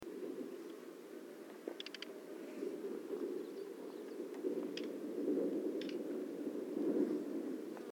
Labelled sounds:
Desert Wheatear (Oenanthe deserti)
- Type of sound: call
- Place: Thumrayt Waste Disposal Site, Oman
- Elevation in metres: 0
- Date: 2010-01-30 10:00
- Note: Bird seen, this is where I forgot to push the 'record' button while listening to a marvellous singing male on 'stand-by'. Hell! Location as I give it on the map is not correct, unclear